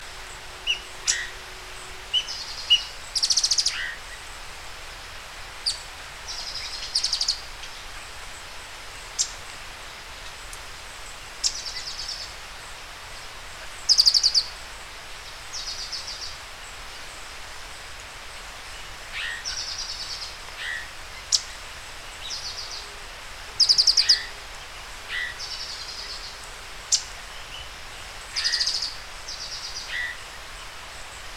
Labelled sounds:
Streak-capped Antwren (Terenura maculata)
- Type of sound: call
- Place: Ubatuba - Pica Pau area, Sao Paulo, Brazil
- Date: 2004-07-23 16:00
- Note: ID certainty 90%. (Archiv. tape 323 side B track 2 seq. C)